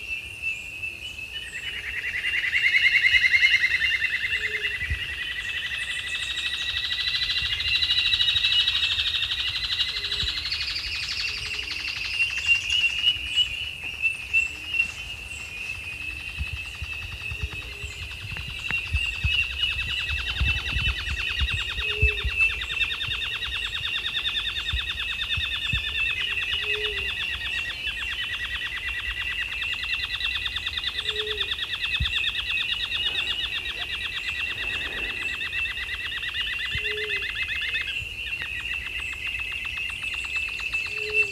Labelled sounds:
Black-banded Woodcreeper (Dendrocolaptes picumnus)
- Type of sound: song